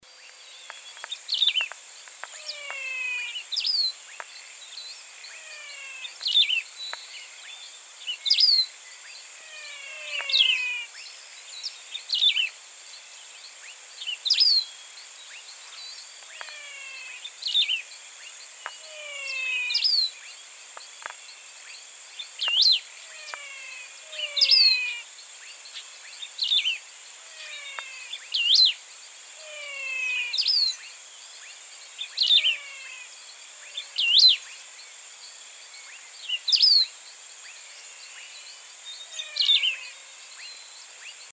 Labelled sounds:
Wedge-tailed Grass Finch (Emberizoides herbicola)
- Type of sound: song
- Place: Viru Viru International Airport, Andrés Ibáñez Province, Santa Cruz, Bolivia
- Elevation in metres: 380
- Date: 1992-01-17 17:05